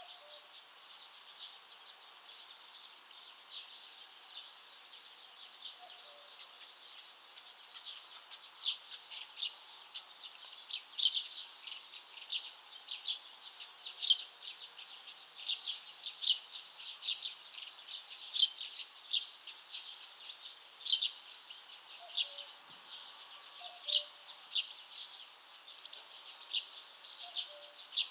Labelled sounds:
Eurasian Tree Sparrow (Passer montanus)